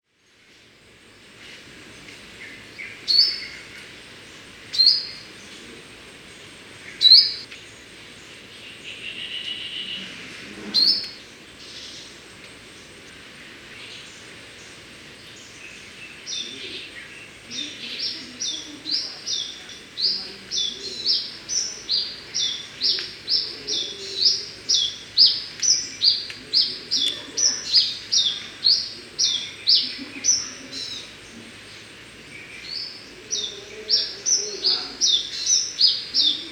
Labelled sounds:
Brown-throated Sunbird (Anthreptes malacensis)
- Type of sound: call, song
- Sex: female, male
- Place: Selingan "turtle" Island, Sabah Borneo, Malaysia
- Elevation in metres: 0
- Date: 2014-01-02 16:02